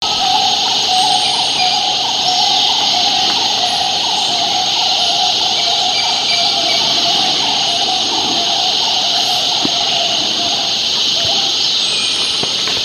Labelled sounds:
Marbled Wood Quail (Odontophorus gujanensis)
- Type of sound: song
- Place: El Chorogo, Puerto Armuelles, Chiriquí, Panama
- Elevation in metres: 550
- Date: 2019-03-04 07:00
- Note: Software used to normalize the record. Old forest